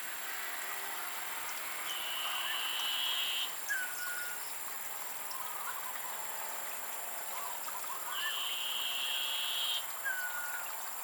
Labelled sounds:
Common Iora (Aegithina tiphia)
- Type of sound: call